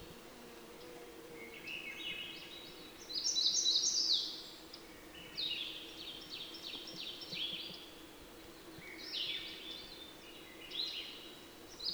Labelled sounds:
Blue-headed Vireo (Vireo solitarius)
- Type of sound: song